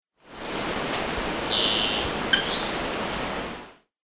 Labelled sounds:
White-crowned Manakin (Pseudopipra pipra)
- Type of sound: Song
- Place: Nazaré, Bahia., Brazil
- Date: 2007-11-16 9:53